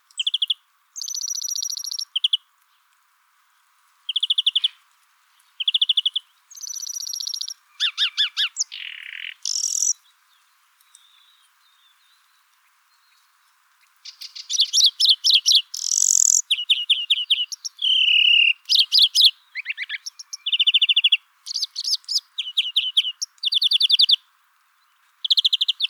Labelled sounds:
European Greenfinch (Chloris chloris)
- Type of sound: song